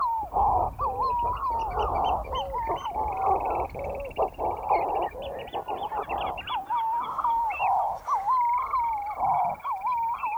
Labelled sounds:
Manx Shearwater (Puffinus puffinus)
- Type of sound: Nest burrow calls